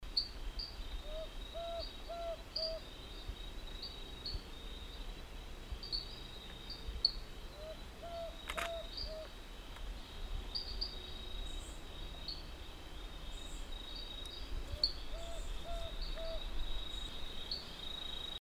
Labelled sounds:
Bare-shanked Screech Owl (Megascops clarkii)
- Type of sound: call
- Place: Fortuna Forest Reserve, Chiriquí, Panama
- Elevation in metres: 900
- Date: 2010-11-14
- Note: 'Normal' adult call